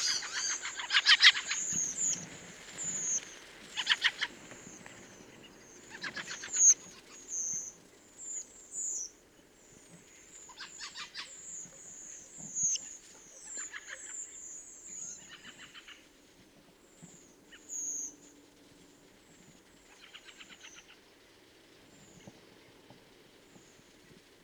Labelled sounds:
Fieldfare (Turdus pilaris)
- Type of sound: flight call